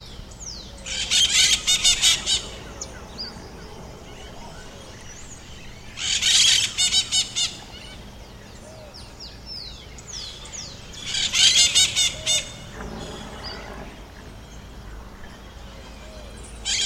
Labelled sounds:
Finsch's Parakeet (Psittacara finschi)
- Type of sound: call
- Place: CATIE campus, Turrialba, Costa Rica
- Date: 2010-03-15 06:15